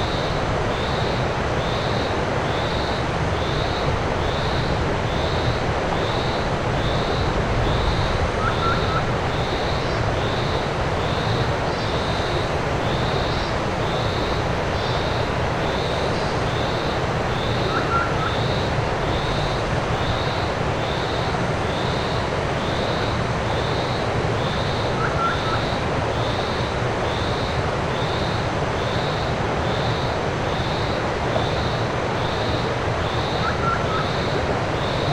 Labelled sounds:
Streak-breasted Scimitar Babbler (Pomatorhinus ruficollis)
- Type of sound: call